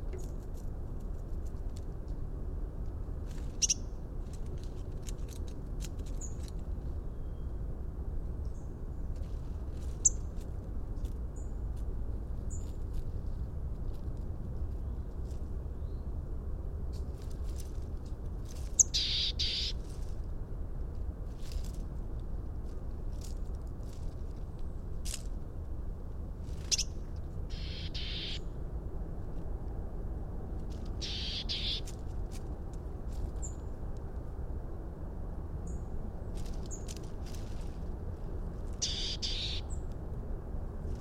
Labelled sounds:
Mexican Chickadee (Poecile sclateri)